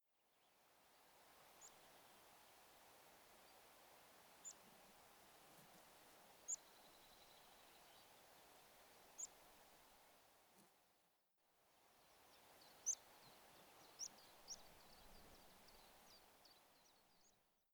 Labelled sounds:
Meadow Pipit (Anthus pratensis)
- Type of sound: flight call
- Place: Kalana, Hiiumaa vald, Hiiu maakond, Estonia
- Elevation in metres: 0
- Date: 2019-05-11 07:00